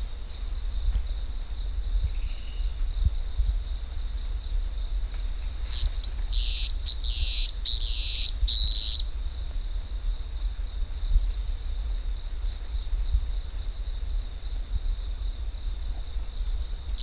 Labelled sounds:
Scaled Antbird (Drymophila squamata)